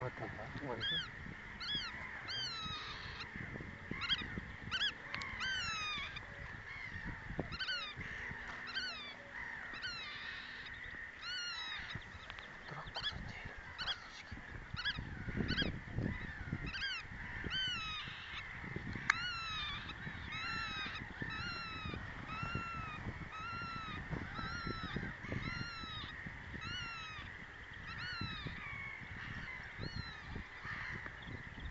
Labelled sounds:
Black-tailed Godwit (Limosa limosa)
- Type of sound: flight call
- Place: Alatyr, Russian Federation
- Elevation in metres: 80
- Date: 2013-06-08 04:00